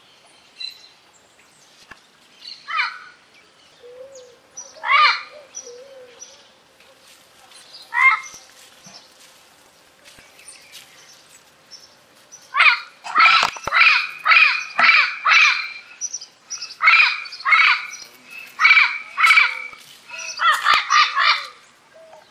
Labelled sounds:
Turquoise-fronted Amazon (Amazona aestiva)
- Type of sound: call